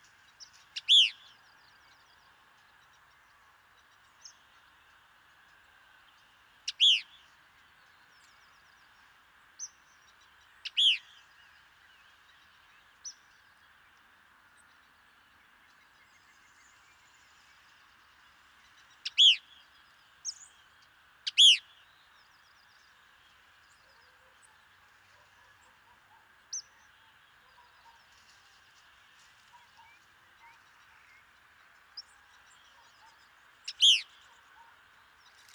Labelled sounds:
Cassin's Kingbird (Tyrannus vociferans)
- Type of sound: call